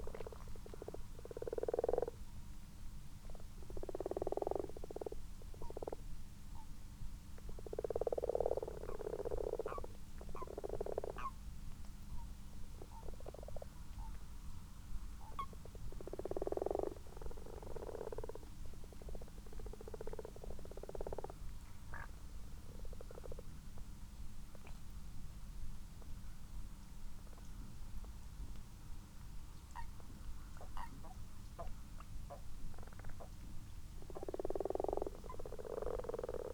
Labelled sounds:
Common Frog (Rana temporaria)
- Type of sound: advertisement call